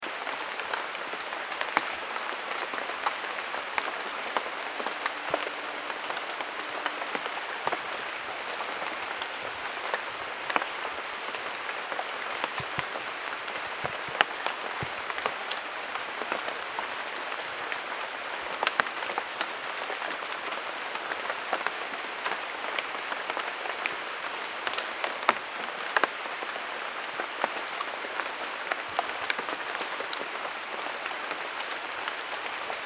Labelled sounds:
Red-banded Fruiteater (Pipreola whitelyi)
- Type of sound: call, song
- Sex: female, male
- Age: adult
- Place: Uiramutã, State of Roraima, Brazil
- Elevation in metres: 1600
- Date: 2019-12-16 08:30